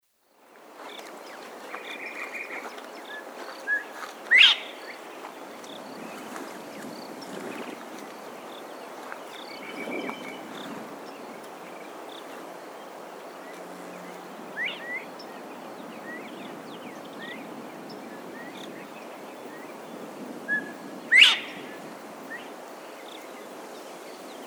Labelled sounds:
Northern Bobwhite (Colinus virginianus)
- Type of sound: song
- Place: Edinburg, Hidalgo, Texas, United States
- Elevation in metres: 20
- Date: 2017-04-26 07:30
- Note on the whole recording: Natural song from one of several unseen birds in Prosopis-dominated open South Texas brushland